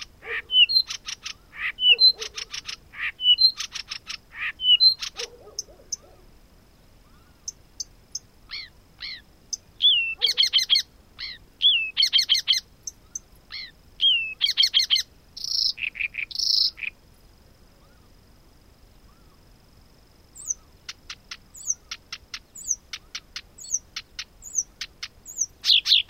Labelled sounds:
Blyth's Reed Warbler (Acrocephalus dumetorum)
- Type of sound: song